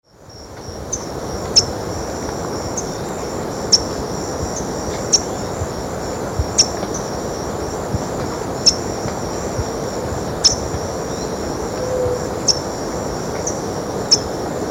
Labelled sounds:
Masked Crimson Tanager (Ramphocelus nigrogularis)
- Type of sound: call
- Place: Morona-Santiago: e-slope Cord. de Cutucú: Uuntsuants, Ecuador
- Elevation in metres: 560
- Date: 2002-01-30